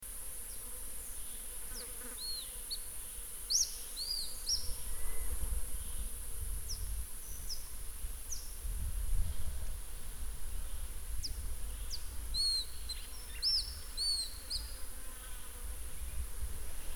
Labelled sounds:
Rufous-thighed Kite (Harpagus diodon)
- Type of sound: song
- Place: Forestal Belga (Cruce Caballero), San Pedro, Misiones, Argentina
- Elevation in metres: 420
- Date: 2013-10-15 09:00
- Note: BLL526-31 "AVES ARGENTINAS/AOP Inventario Fauna"